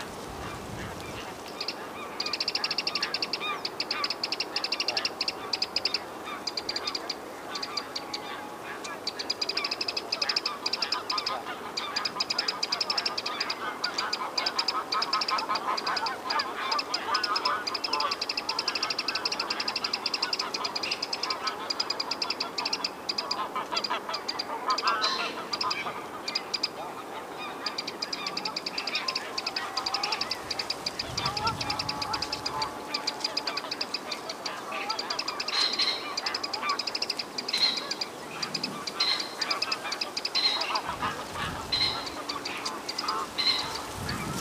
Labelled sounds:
Eurasian Wren (Troglodytes troglodytes)
- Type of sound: alarm call